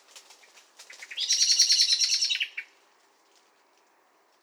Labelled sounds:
Common Blackbird (Turdus merula)
- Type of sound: alarm call
- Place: Arrondissement de Bernay (near Foulbec), Eure, Normandie, France
- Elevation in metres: 0
- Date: 2022-05-16 22:47